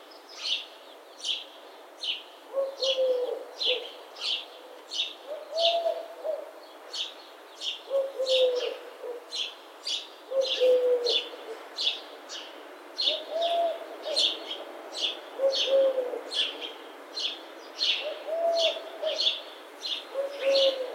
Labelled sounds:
Eurasian Collared Dove (Streptopelia decaocto)
- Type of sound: call